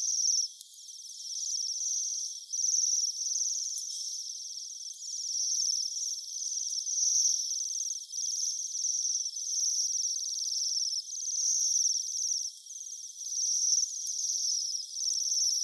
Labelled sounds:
Bohemian Waxwing (Bombycilla garrulus)
- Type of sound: song